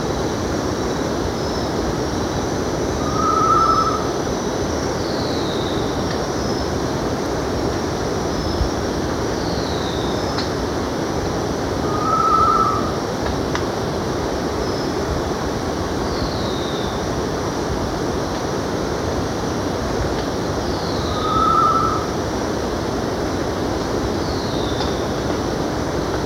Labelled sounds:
Grey Tinamou (Tinamus tao)
- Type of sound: female song